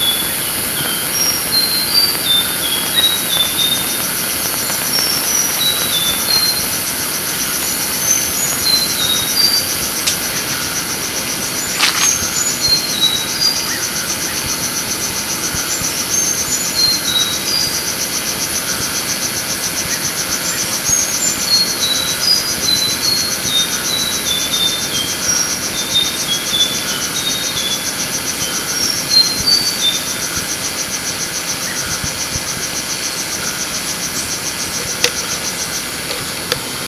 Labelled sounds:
Northern Nightingale-Wren (Microcerculus philomela)
- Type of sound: song